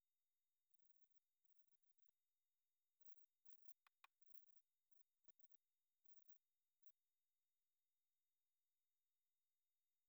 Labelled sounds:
Mercantour Alpine Bush-cricket (Anonconotus mercantouri)
- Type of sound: searching song
- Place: Arrondissement de Nice (near Belvédère), Alpes-Maritimes, Provence-Alpes-Côte d'Azur, France
- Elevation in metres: 2200
- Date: 2022-08-26 10:00